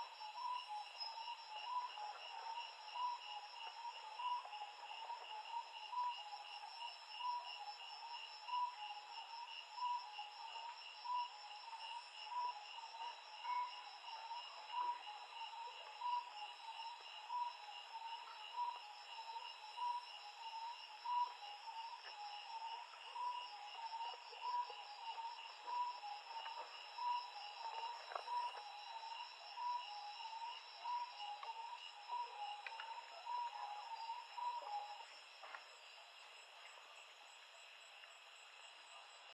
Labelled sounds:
Starred Wood Quail (Odontophorus stellatus)
- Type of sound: song